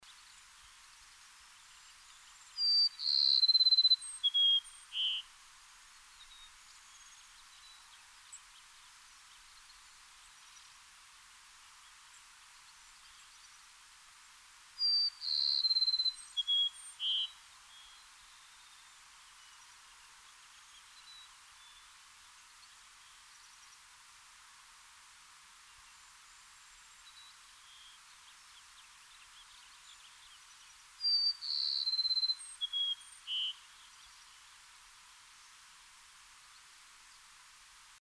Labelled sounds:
Cassin's Sparrow (Peucaea cassinii)
- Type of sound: song
- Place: Kartchner Caverns, Cochise County, Arizona, United States
- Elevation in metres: 1400
- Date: 2016-08-14 06:00